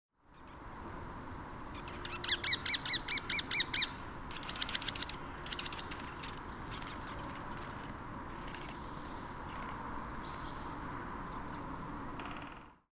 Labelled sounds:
Lesser Spotted Woodpecker (Dryobates minor)
- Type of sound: call
- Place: Lier, Antwerp, Flanders, Belgium
- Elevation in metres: 20
- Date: 2021-01-31 10:00